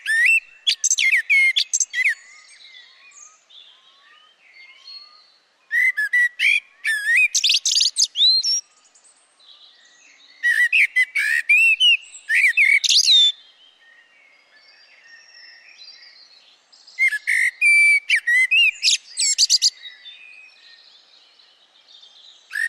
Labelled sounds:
Common Blackbird (Turdus merula)
- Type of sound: song